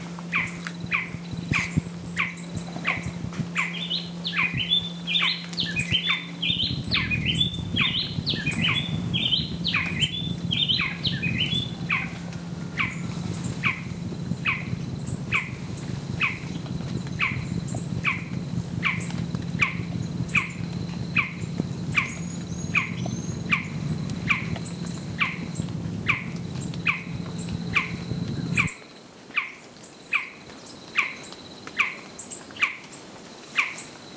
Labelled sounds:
Rufous-vented Tapaculo (Scytalopus femoralis)
- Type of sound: song
- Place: Paty Trail, Huanuco, Peru